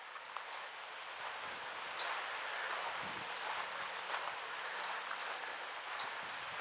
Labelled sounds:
Louisiana Waterthrush (Parkesia motacilla)
- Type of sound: call
- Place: Sylvia, Reno County, Kansas, United States
- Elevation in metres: 500
- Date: 2013-08-10 11:17
- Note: Very likely breeding at this location. Great habitat, a spring stream flowing through a small marsh surrounded by trees. It was acting territorial, once chasing a flycatcher across the marsh. Interval between the third and fourth calls very slightly shortened by cutting a "click" out of the recording